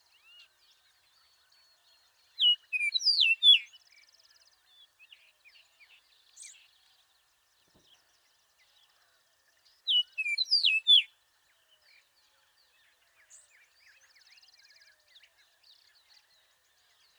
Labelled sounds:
Eastern Meadowlark (Sturnella magna)
- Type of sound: song